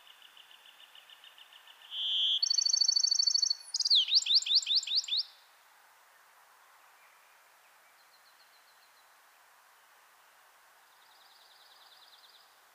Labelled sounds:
Bachman's Sparrow (Peucaea aestivalis)
- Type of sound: song